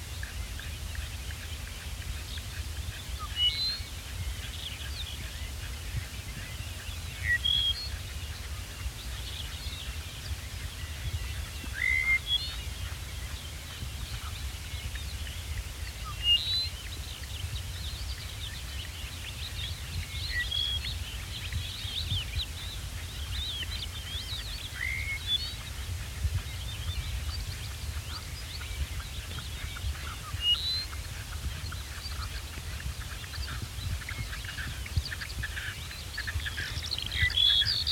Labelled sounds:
Dupont's Lark (Chersophilus duponti)
- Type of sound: song